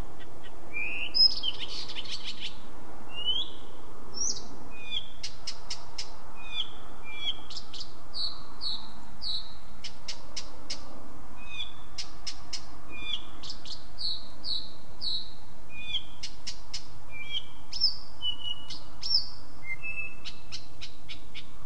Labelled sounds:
Blyth's Reed Warbler (Acrocephalus dumetorum)
- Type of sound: song